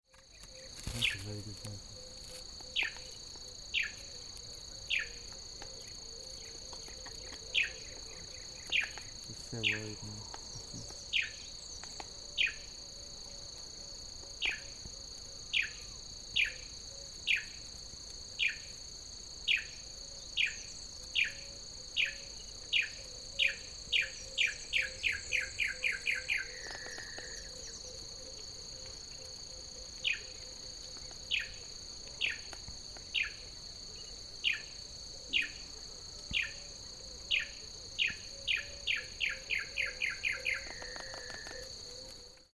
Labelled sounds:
White-winged Swamp Warbler (Bradypterus carpalis)
- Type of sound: song
- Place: Akagera swamp, Gashora, Bugesera, Rwanda
- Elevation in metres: 1330
- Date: 2010-07-10 08:30